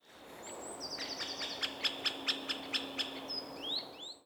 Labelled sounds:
Middle Spotted Woodpecker (Dendrocoptes medius)
- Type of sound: call
- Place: ROD Browarnik (near Tychy), Tychy, śląskie, Poland
- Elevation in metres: 260
- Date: 2021-02-23 16:05